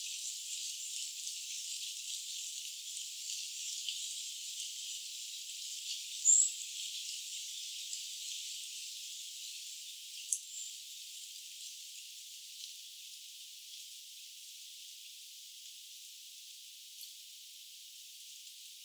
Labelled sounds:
Goldcrest (Regulus regulus)
- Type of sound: call